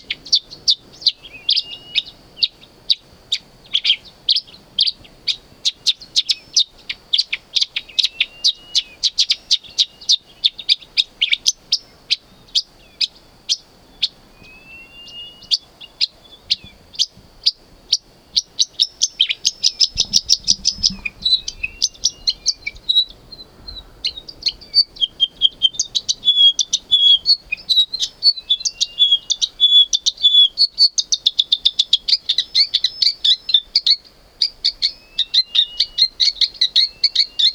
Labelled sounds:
Melodious Lark (Mirafra cheniana)